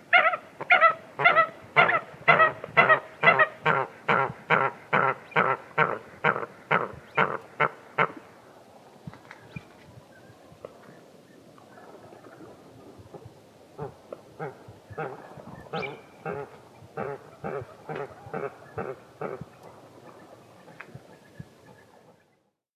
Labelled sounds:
Andean Coot (Fulica ardesiaca)
- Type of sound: call